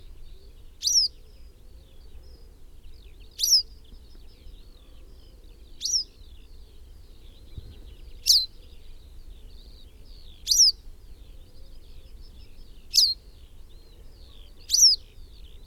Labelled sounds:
Western Yellow Wagtail (Motacilla flava)
- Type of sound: call, flight call
- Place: Ryedale District (near West Heslerton), North Yorkshire, England, United Kingdom
- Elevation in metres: 160
- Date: 2018-06-13 06:27